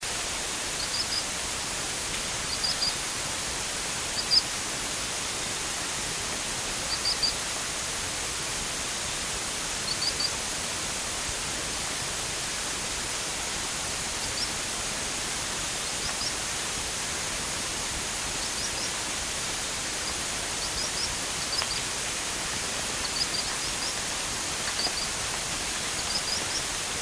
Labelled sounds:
Solitary Sandpiper (Tringa solitaria)
- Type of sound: call
- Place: Rockefeller State Park Preserve, Sleepy Hollow, New York, United States
- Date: 2015-09-15 15:45